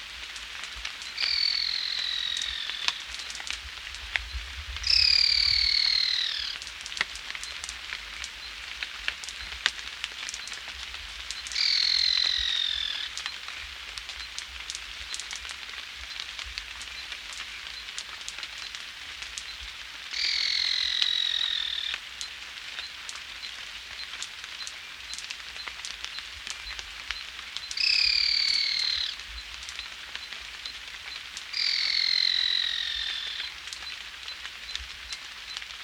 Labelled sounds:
Rufous-headed Pygmy Tyrant (Pseudotriccus ruficeps)
- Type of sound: song